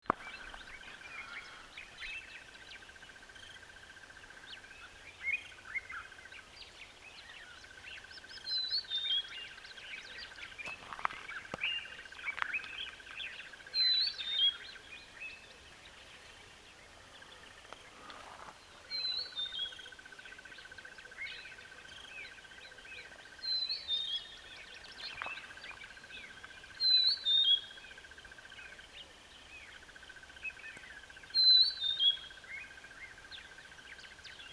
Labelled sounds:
Rufous-naped Lark (Mirafra africana)
- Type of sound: call
- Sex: male
- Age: adult
- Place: Deelfontein, Vredefort, Free State, South Africa
- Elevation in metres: 1400
- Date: 2022-12-08 07:30